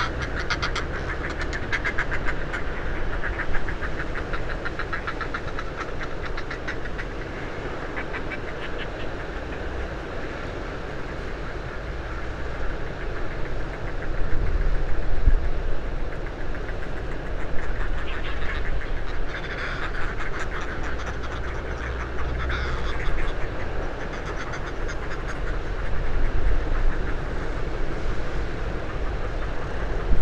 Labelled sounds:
Northern Fulmar (Fulmarus glacialis)
- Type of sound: call